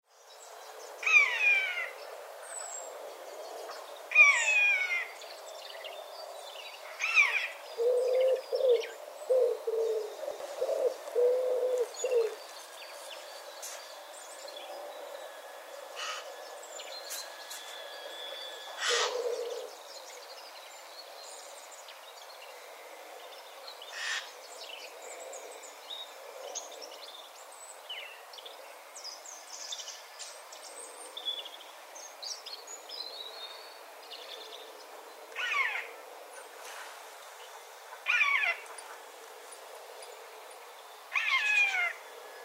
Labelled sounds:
Eurasian Jay (Garrulus glandarius)
- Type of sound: call, song
- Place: De Kieviet, Wassenaar, ZH, Netherlands
- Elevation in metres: 1
- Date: 2012-03-21 10:20
- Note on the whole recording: There were two Jays, but only one is realy audible. Nice imitation of Common Buzzard. Sub-singing Robin in the background. Recording distance 5 m or less. [52.126, 4.360]